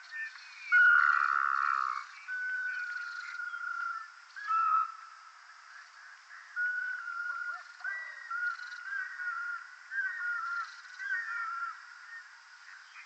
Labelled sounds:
White-shouldered Ibis (Pseudibis davisoni)
- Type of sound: call
- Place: Tmat Boey, Preah Vihear Province, Cambodia
- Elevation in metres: 70
- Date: 2015-03-05 17:00